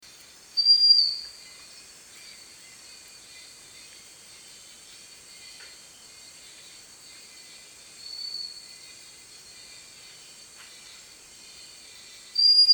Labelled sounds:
Berlepsch's Tinamou (Crypturellus berlepschi)
- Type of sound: song
- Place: Playa de Oro, Esmeraldas, Ecuador
- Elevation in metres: 250
- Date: 2010-11-06 17:30